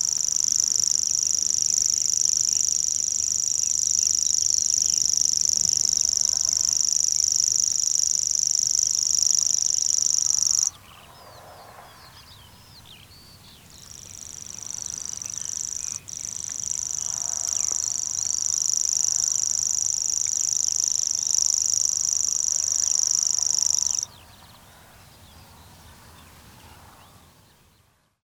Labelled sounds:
Common Grasshopper Warbler (Locustella naevia)
- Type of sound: song